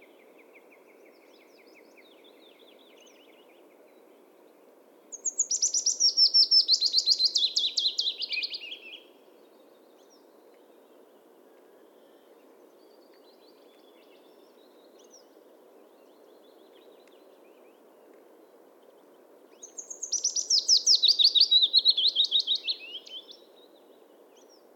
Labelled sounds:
Willow Warbler (Phylloscopus trochilus)
- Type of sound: song